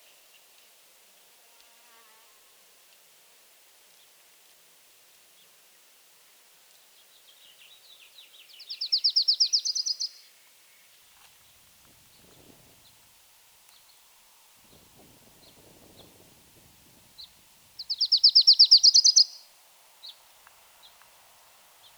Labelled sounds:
Lucy's Warbler (Leiothlypis luciae)
- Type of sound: song